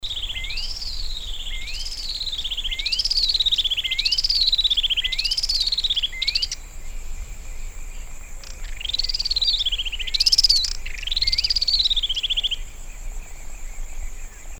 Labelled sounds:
Hunter's Cisticola (Cisticola hunteri)
- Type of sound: song
- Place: Kirinyaga County, Kenya
- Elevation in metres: 2100
- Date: 2018-11-14 08:41